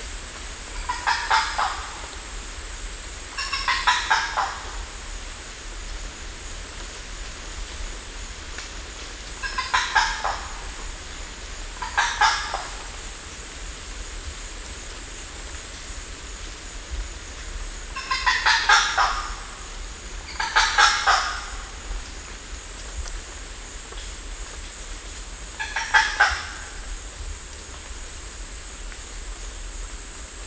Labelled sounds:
Red-throated Caracara (Ibycter americanus)
- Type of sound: call